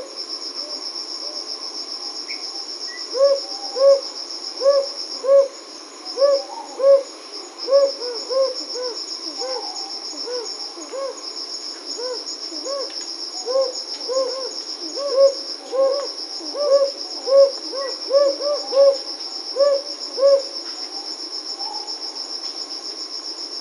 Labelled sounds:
Northern Boobook (Ninox japonica)
- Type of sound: song